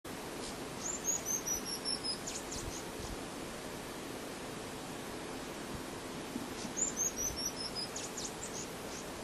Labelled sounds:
Coppery Metaltail (Metallura theresiae)
- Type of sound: song
- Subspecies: theresiae
- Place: Bosque Unchog, Huanuco, Peru
- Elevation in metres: 3520
- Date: 2006-06-06 7:00